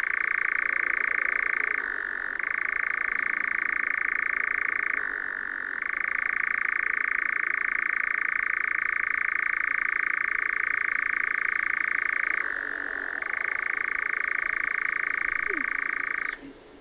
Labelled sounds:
European Nightjar (Caprimulgus europaeus)
- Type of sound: song